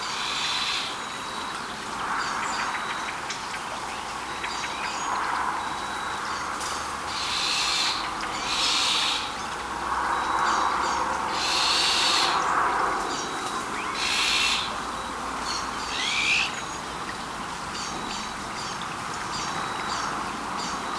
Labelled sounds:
Iberian Magpie (Cyanopica cooki)
- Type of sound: call
- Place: Santiago (near Tavira), Tavira, Faro, Portugal
- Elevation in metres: 10
- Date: 2019-02-07 18:03